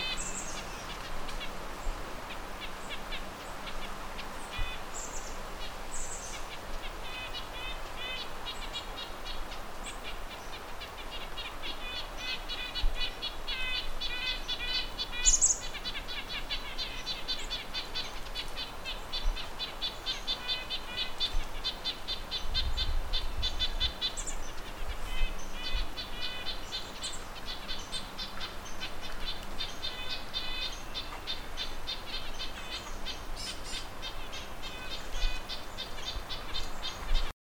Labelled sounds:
Red-breasted Nuthatch (Sitta canadensis)